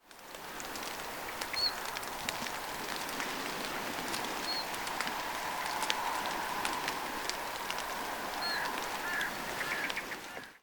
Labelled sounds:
Common Chiffchaff (Phylloscopus collybita)
- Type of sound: call
- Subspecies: tristis
- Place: Gotland, Gotlands län, Sweden
- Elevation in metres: 0
- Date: 2021-11-04 08:00